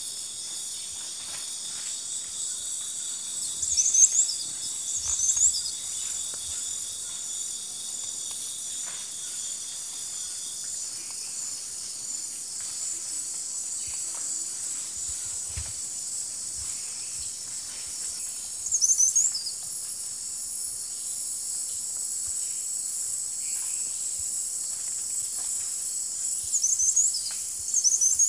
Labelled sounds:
Straight-billed Hermit (Phaethornis bourcieri)
- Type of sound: song